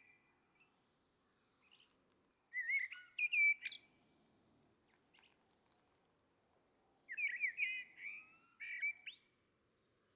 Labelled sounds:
Common Blackbird (Turdus merula)
- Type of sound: song